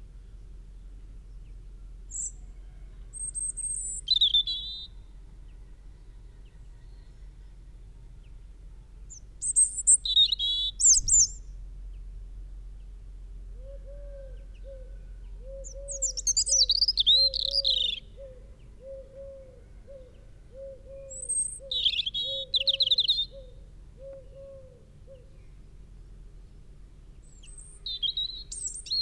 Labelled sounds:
European Robin (Erithacus rubecula)
- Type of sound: song